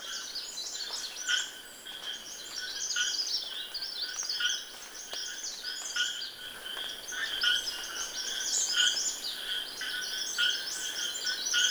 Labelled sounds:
Island Leaf Warbler (Phylloscopus poliocephalus)
- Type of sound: song